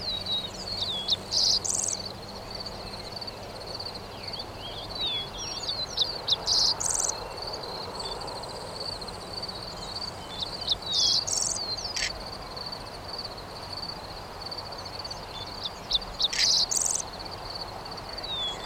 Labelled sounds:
Dickcissel (Spiza americana)
- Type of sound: song